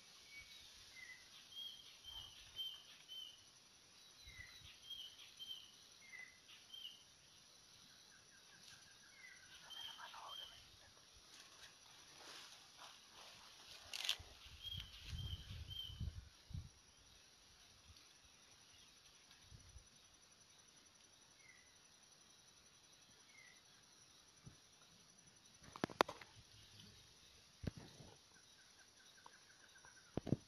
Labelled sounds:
Yellow-backed Oriole (Icterus chrysater)
- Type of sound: call